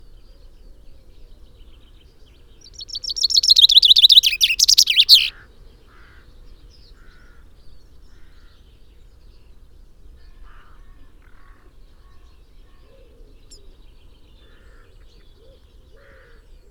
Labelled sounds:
Common Chaffinch (Fringilla coelebs)
- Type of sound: call, song
- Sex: male
- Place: Ryedale District (near West Lutton), North Yorkshire, England, United Kingdom
- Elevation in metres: 100
- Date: 2012-02-25 07:32